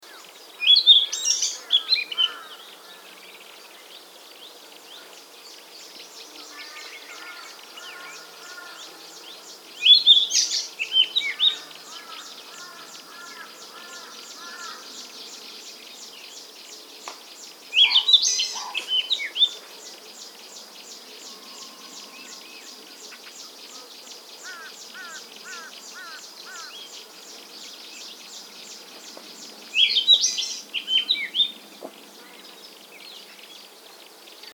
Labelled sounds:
Green-backed Flycatcher (Ficedula elisae)
- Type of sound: song
- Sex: male
- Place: Lingangshan, Beijing, Beijing Shi, China
- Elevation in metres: 1600
- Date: 2016-05-21 07:42